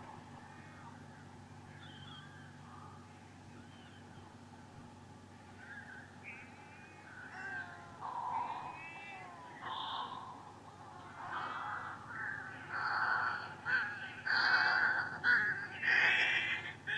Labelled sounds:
Balearic Shearwater (Puffinus mauretanicus)